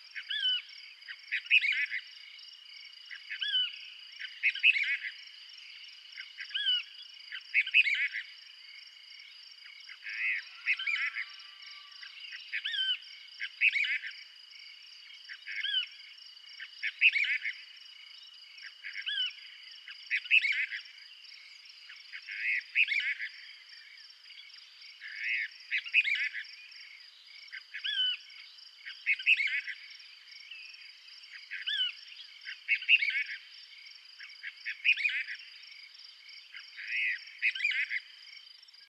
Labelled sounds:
Cassin's Kingbird (Tyrannus vociferans)
- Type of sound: dawn song